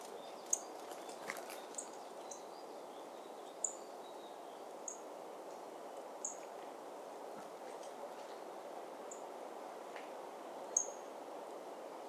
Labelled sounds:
Rustic Bunting (Emberiza rustica)
- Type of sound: call
- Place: Gorod Severoural'sk, Sverdlovskaya oblast', Russian Federation
- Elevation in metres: 260
- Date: 2018-06-11 15:00